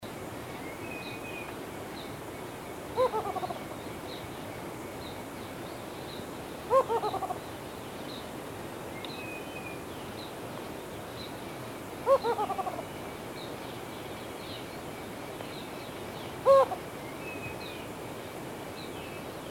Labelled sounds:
Jocotoco Antpitta (Grallaria ridgelyi)
- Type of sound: call, song
- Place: Zamora-Chinchipe: camp on Ventanilla-Christopher Parson trail, Reserva Tapichalaca, Ecuador
- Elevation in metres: 2420
- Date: 2005-09-04 06:30